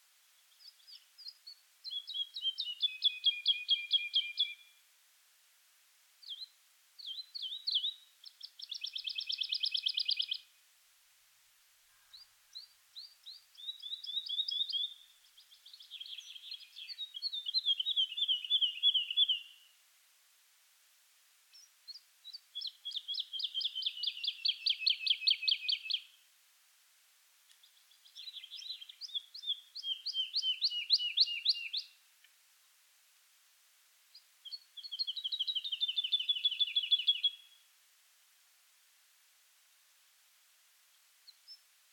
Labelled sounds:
Woodlark (Lullula arborea)
- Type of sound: song